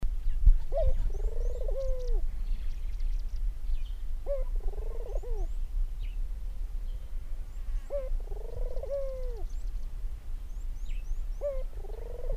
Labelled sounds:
African Collared Dove (Streptopelia roseogrisea)
- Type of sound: song
- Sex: male
- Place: Niwadji, Extreme North, Cameroon
- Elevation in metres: 300
- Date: 1997-11-20 16:30
- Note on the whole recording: Nest coo produced by male to attract female to potential nest site. I would prefer to call this species Streptopelia roseogrisea